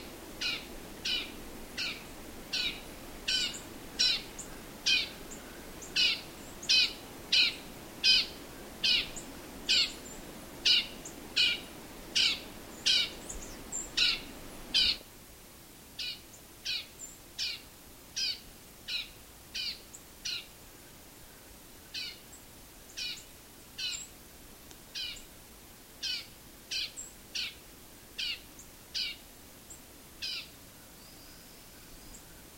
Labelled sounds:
Rufous Wren (Cinnycerthia unirufa)
- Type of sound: alarm call
- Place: PNN Chingaza, sector Palacio, Colombia
- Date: 2005-07-05 6:25